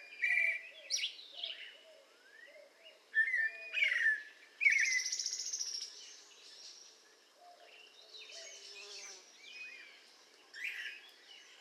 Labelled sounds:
Rufous-backed Thrush (Turdus rufopalliatus)
- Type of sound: song